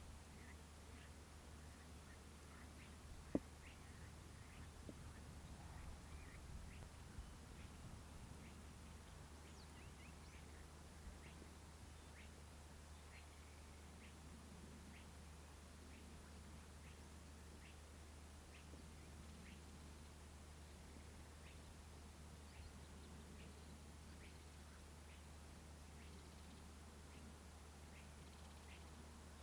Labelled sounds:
Spotted Crake (Porzana porzana)
- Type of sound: song